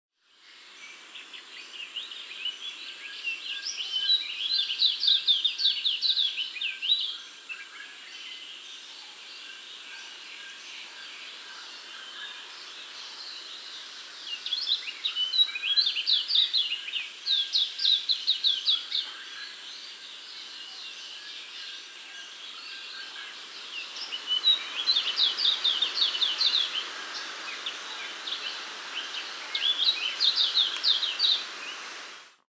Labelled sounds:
Southern Yellow White-eye (Zosterops anderssoni)
- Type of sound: song
- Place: Chowo forest, Nyika NP, Zambia
- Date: 2017-12-09 05:15